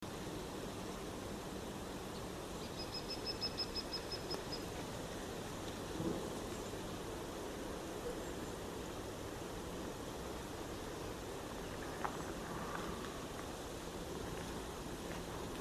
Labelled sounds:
Lesser Spotted Woodpecker (Dryobates minor)
- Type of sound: call
- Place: Heiligenberg (Heidelberg), Karlsruhe, Baden-Württemberg, Germany
- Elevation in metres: 440
- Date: 2019-02-15 10:40
- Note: A very small woodpecker